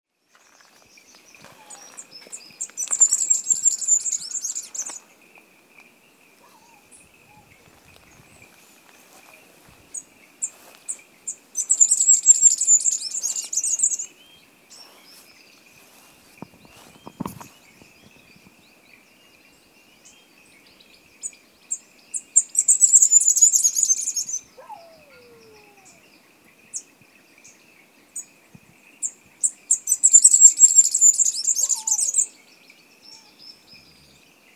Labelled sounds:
Masked Flowerpiercer (Diglossa cyanea)
- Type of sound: song
- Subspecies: cyanea
- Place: Lagunas de Manú, Saraguro, Loja, Ecuador
- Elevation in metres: 3400
- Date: 2013-11-07 07:00